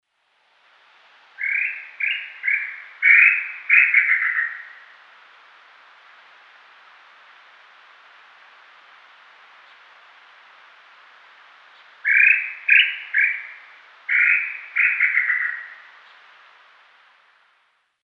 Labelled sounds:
Tataupa Tinamou (Crypturellus tataupa)
- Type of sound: song
- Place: Parque Nacional Iguazu, Misiones, Argentina
- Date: 1992-06-06